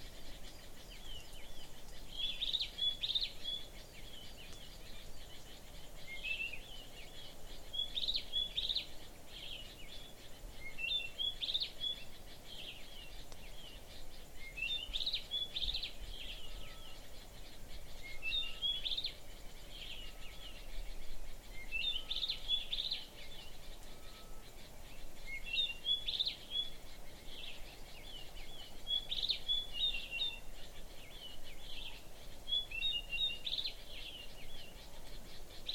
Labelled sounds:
White-browed Scrub Robin (Cercotrichas leucophrys)
- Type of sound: song